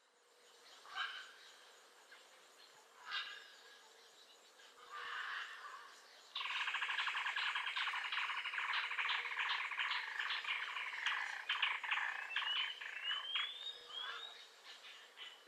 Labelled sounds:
Blue-throated Piping Guan (Pipile cumanensis)
- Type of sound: song